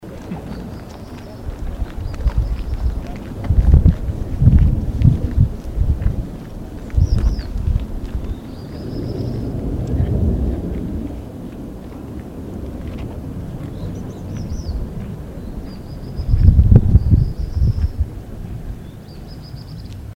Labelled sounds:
Rusty-fronted Canastero (Asthenes ottonis)
- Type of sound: song
- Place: Lake Huacarpay, Cusco, Peru
- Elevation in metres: 2400
- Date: 2011-11-09 08:00